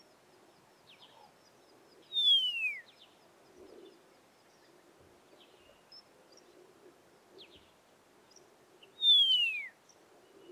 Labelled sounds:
Karoo Long-billed Lark (Certhilauda subcoronata)
- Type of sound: call
- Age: adult
- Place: Aberdeen Plain (near Noagashoogte), Western District, Eastern Cape, South Africa
- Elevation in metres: 550
- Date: 2021-03-06 06:30
- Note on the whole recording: The single note whistle call heard from flat Karoo plains in the early morning in late summer